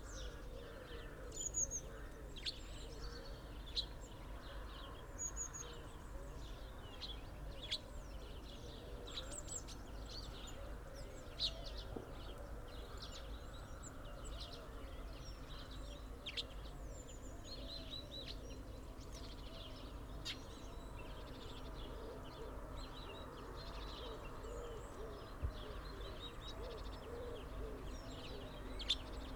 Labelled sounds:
Eurasian Tree Sparrow (Passer montanus)
- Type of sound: call